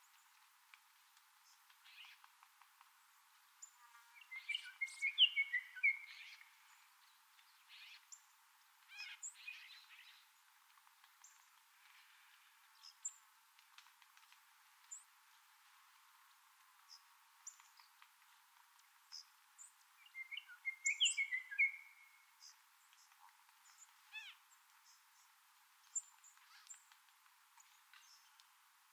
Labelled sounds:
Scott's Oriole (Icterus parisorum)